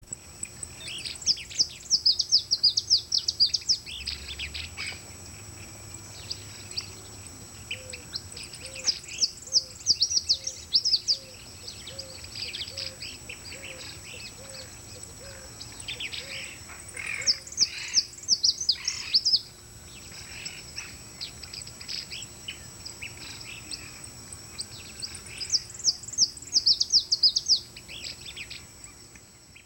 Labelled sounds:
Saffron Finch (Sicalis flaveola)
- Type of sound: call, song
- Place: RPPN Pontal da Barra - Pelotas, Rio Grande do Sul, Brazil
- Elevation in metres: 0
- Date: 2008-02-22 08:10